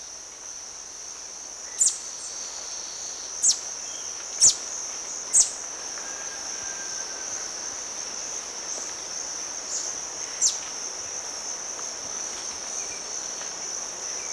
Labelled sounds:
Bay-headed Tanager (Tangara gyrola)
- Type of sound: call
- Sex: male
- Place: Parque Regional Barbas-Bremen, Filandia, Quindio. Sector Barbas, Colombia
- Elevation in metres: 1800
- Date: 2008-01-16 10:00
- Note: OHM022A 1052. Two birds in Cecropia trees